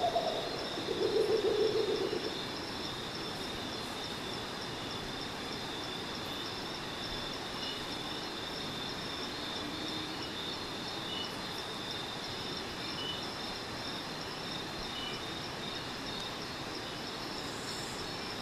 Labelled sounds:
Band-bellied Owl (Pulsatrix melanota)
- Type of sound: song